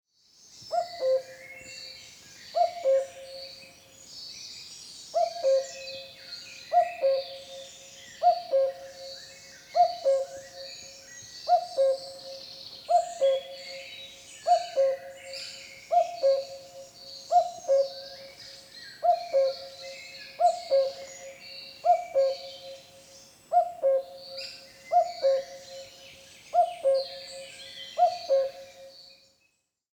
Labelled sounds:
Common Cuckoo (Cuculus canorus)
- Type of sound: song
- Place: Ziarat, Golestan Province, Iran
- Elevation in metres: 1200
- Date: 2022-04-26 12:50